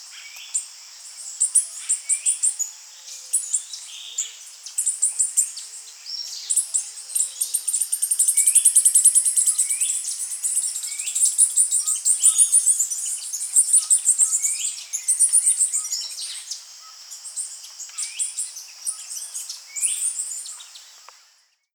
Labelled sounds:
Opal-rumped Tanager (Tangara velia)
- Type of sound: call
- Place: Sani Lodge, Sucumbíos, Ecuador
- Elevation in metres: 240
- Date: 2019-06-29 10:00
- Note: calls of a small group, same as XC484677